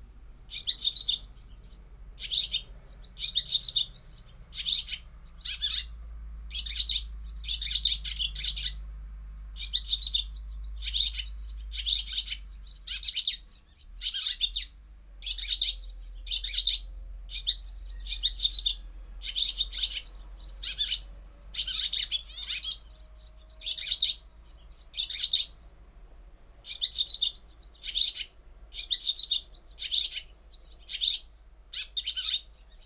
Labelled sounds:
Barn Swallow (Hirundo rustica)
- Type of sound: song